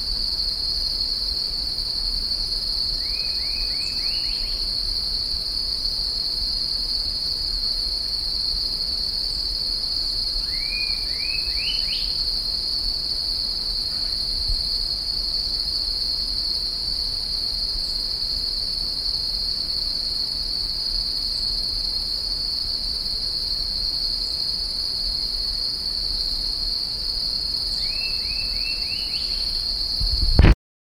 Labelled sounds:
Red-billed Scythebill (Campylorhamphus trochilirostris)
- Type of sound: song